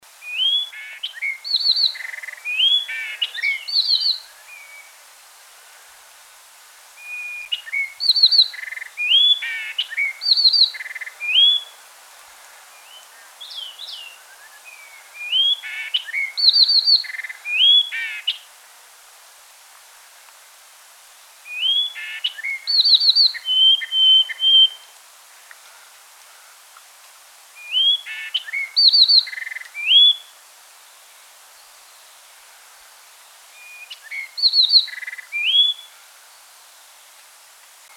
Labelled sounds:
Mountain Yellow Warbler (Iduna similis)
- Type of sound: song
- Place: Aberdare Forest, Nyeri County, Kenya
- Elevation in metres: 2500
- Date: 1998-10-10 09:30